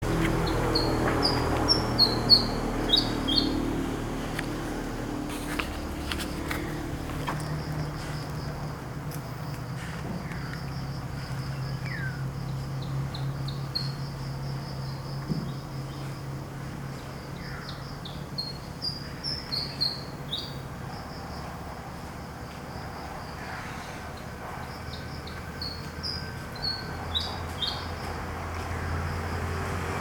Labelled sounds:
Philippine Pied Fantail (Rhipidura nigritorquis)
- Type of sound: song
- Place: Puerto Galera, Oriental Mindoro, MIMAROPA, Philippines
- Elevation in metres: 340
- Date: 2016-10-14 08:00